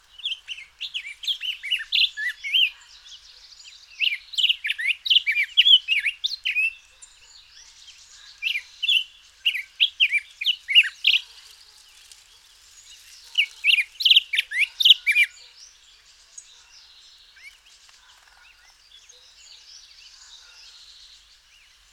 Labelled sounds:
Black-headed Grosbeak (Pheucticus melanocephalus)
- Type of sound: song
- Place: MX Distrito federal la Loma baja, Mexico
- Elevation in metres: 2400
- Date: 2019-03-17 09:30
- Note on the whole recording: wildtronics mono amplified TAscam Dr05 audacity normalized a -2db, aufilter a 1.5 db. Two males purshasing each others in a bush and singing before and after